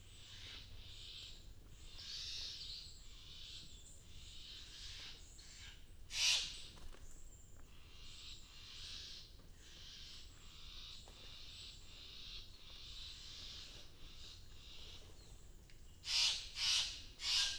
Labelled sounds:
Steller's Jay (Cyanocitta stelleri)
- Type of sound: call